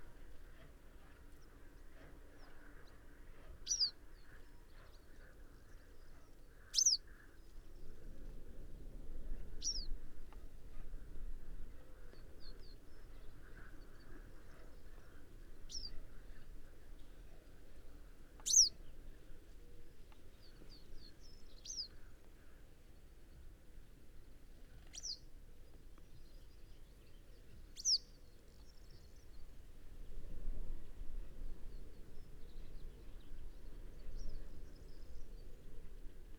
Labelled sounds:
Western Yellow Wagtail (Motacilla flava)